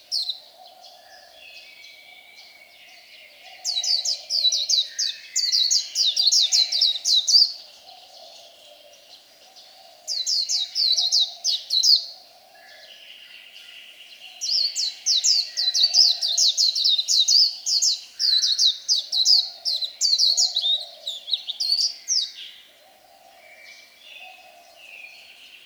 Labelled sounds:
Swinhoe's White-eye (Zosterops simplex)